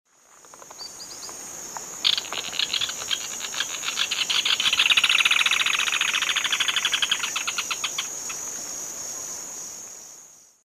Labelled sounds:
White-bellied Spinetail (Mazaria propinqua)
- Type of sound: song
- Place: Pastaza: Kapawi area, left bank Río Pastaza, Ecuador
- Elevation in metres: 250